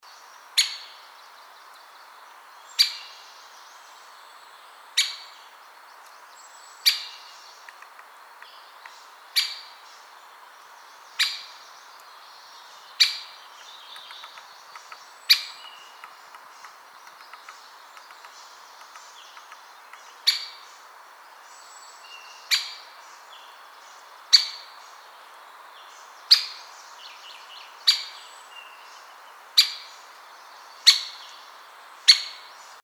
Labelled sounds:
Great Spotted Woodpecker (Dendrocopos major)
- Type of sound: call
- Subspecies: stresemanni
- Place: Jiuzhaigou National Park, Sichuan, China
- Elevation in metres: 2400
- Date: 2006-05-16 08:00